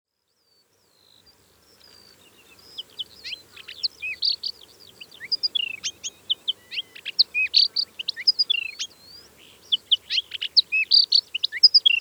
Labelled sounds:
Striated Fieldwren (Calamanthus fuliginosus)
- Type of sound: song
- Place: Cape Portland, Dorset Council, Tasmania, Australia
- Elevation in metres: 20
- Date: 2019-10-09 12:00